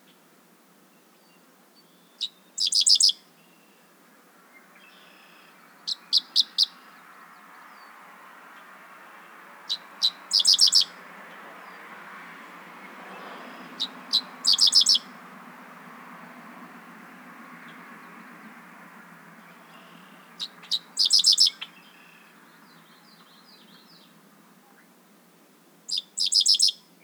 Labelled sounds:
Dickcissel (Spiza americana)
- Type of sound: song